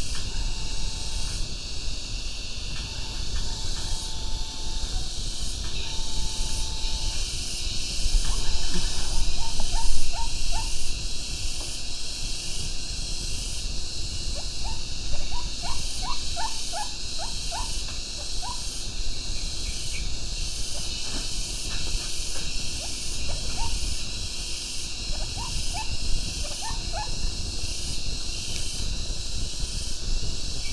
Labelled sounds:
White-breasted Waterhen (Amaurornis phoenicurus)
- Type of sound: song